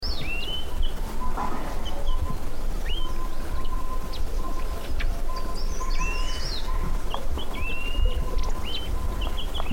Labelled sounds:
Spectacled Finch (Callacanthis burtoni)
- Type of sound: call
- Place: Sheetlakhet Anant Rasa Resort Almora, India
- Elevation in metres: 2000
- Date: 2017-02-12 09:00